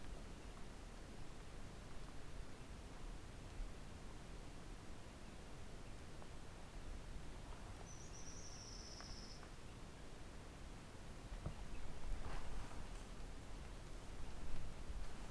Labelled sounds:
White-browed Spinetail (Hellmayrea gularis)
- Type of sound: song
- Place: Cerro Páramo de Miraflores, Colombia
- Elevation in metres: 3400
- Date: 2024-02-28 06:30